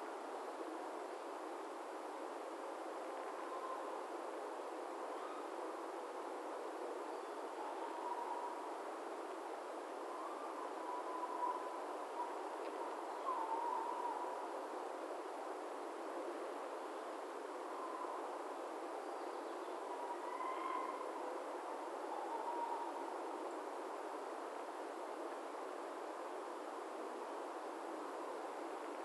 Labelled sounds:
Tawny Owl (Strix aluco)
- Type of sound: call